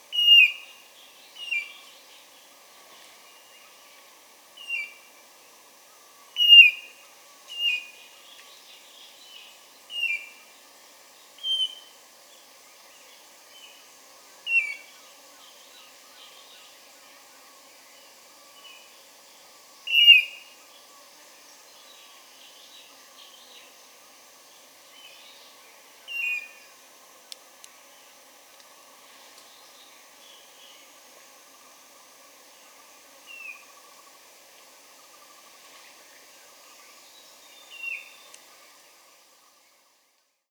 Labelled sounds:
Silver-breasted Broadbill (Serilophus lunatus)
- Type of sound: call